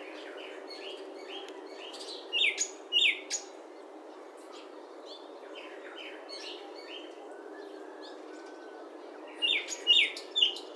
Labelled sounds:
Blue Mockingbird (Melanotis caerulescens)
- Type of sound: song